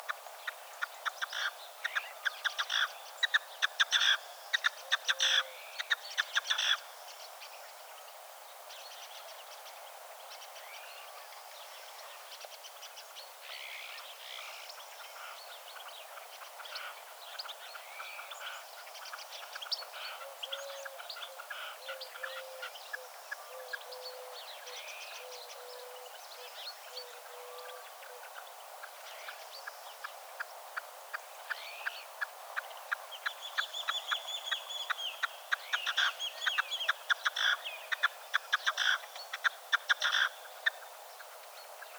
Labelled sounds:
Red-legged Partridge (Alectoris rufa)
- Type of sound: song
- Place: São Sebastião (near Lagos), Lagos, Faro, Portugal
- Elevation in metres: 10
- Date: 2022-12-21 10:30